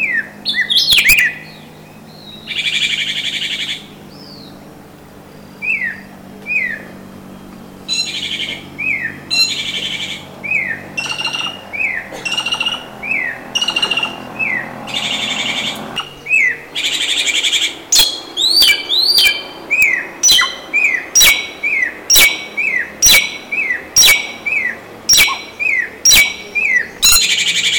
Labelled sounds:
Bare-throated Whistler (Pachycephala nudigula)
- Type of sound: song